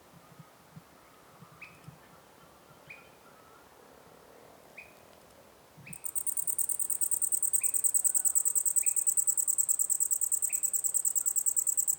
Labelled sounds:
Gilded Sapphire (Hylocharis chrysura)
- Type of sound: song